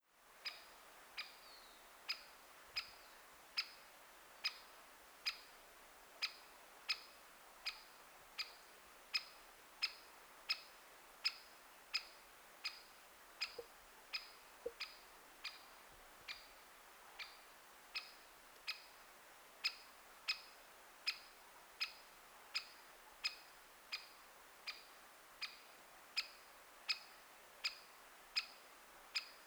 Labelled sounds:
Great Spotted Woodpecker (Dendrocopos major)
- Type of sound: call
- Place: Kanaküla, Saarde Parish, Pärnu maakond, Estonia
- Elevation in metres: 40
- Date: 2020-03-22 18:00